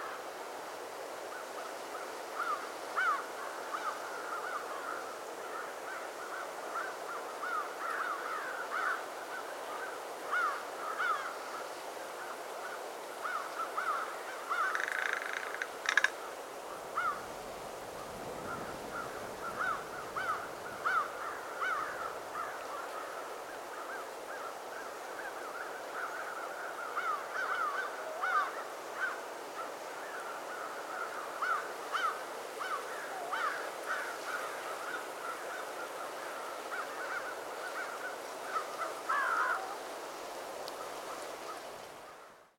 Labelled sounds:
American Crow (Corvus brachyrhynchos)
- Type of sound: call